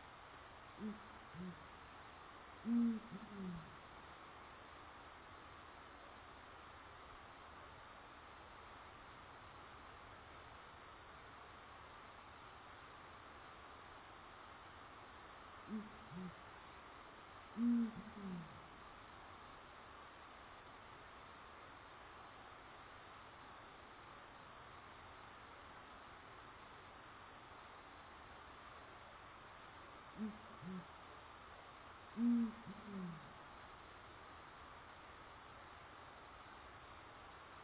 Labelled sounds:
Blakiston's Fish Owl (Bubo blakistoni)
- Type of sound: duet